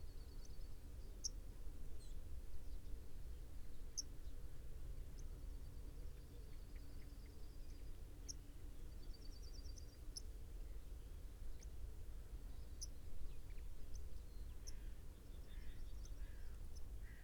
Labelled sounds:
Corn Bunting (Emberiza calandra)
- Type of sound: call